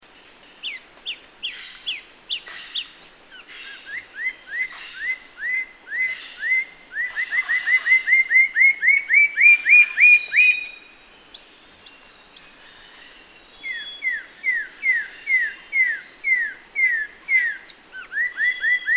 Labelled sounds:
Lemon-spectacled Tanager (Chlorothraupis olivacea)
- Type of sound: song
- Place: Playa de Oro, Esmeraldas, Ecuador
- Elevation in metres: 300
- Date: 2012-02-23 07:00
- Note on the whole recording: response to playback; song from a single bird perched about 5m up in dense forest